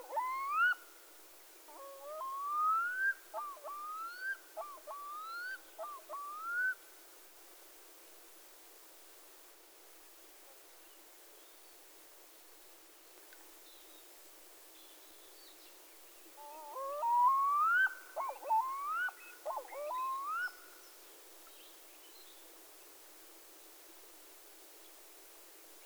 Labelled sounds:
Black-throated Loon (Gavia arctica)
- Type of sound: song